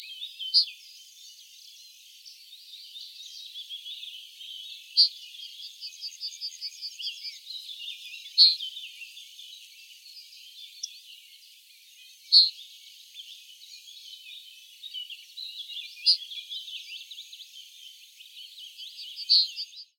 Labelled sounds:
Yellowhammer (Emberiza citrinella)
- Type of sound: call
- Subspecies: citrinella
- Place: Cudrefin VD, Switzerland
- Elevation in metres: 440
- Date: 2014-06-03 09:30